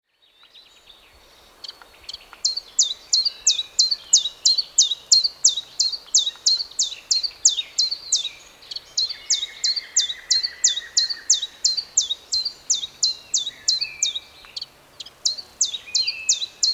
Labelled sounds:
Common Chiffchaff (Phylloscopus collybita)
- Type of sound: song
- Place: Naturpark Stromberg-Heuchelberg, Baden-Württemberg, Germany
- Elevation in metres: 300
- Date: 2015-04-20
- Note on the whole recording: Stays put on top of small tree while singing. Stops singing, then takes off. Young growth surrounded by mixed forest. Noon